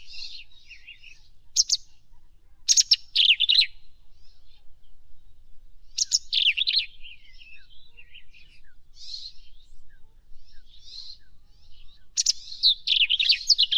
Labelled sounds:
Pied Wheatear (Oenanthe pleschanka)
- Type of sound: song